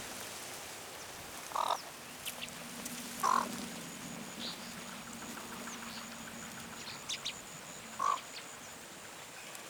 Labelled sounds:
Chinese Pond Heron (Ardeola bacchus)
- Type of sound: call
- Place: Kumphawapi Lake SW fields, Thailand
- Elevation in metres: 170
- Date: 2017-02-14 09:34
- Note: Bird in flight